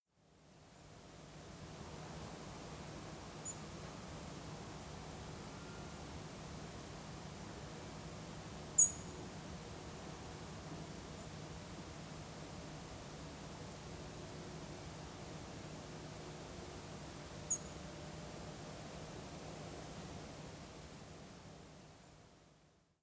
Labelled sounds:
European Robin (Erithacus rubecula)
- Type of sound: flight call, nocturnal flight call
- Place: Hochdorf / Enz, Baden-Württemberg, Germany
- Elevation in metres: 360
- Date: 2018-09-04 02:35
- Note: Night migration over village